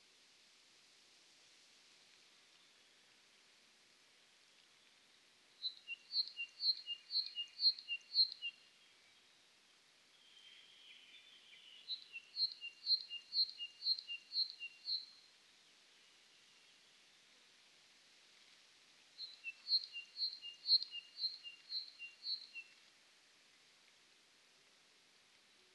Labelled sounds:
Forest Wagtail (Dendronanthus indicus)
- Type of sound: song